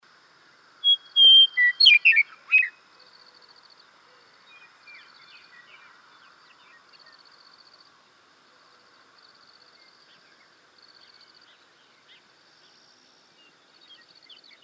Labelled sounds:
Western Meadowlark (Sturnella neglecta)
- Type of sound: call, song
- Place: Madera, Madera, Chihuahua, Mexico
- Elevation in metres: 2000
- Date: 2013-08-11 07:18
- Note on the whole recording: Individual No 6 recorded here, 1st recording (other is XC337565, with two more songs, lower quality)